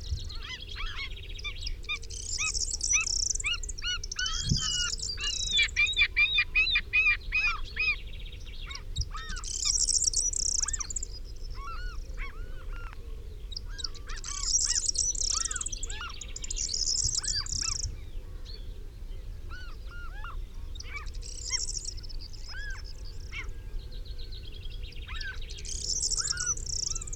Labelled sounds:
Common Gull (Larus canus)